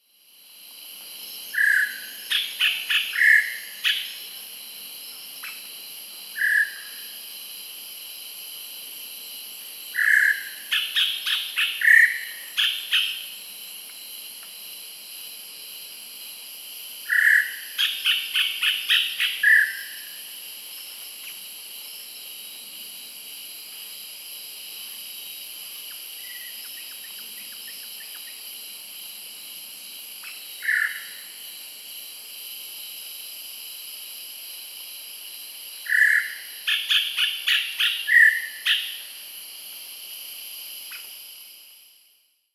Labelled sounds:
Greater Racket-tailed Drongo (Dicrurus paradiseus)
- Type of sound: song
- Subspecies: brachyphorus
- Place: Kubah National Park, near Kuching, Sarawak, Malaysia
- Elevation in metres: 300
- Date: 2014-05-22 08:00